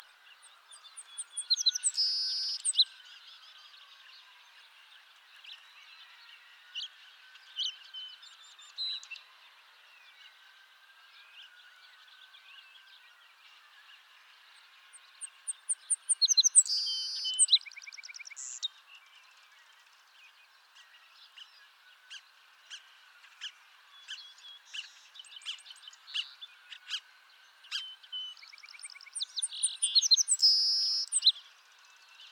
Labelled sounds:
Savannah Sparrow (Passerculus sandwichensis)
- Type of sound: song
- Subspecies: brunnescens
- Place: Iztapalapa (near Ciudad de México), Ciudad de México, Mexico
- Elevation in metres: 2200
- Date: 2022-05-13 08:17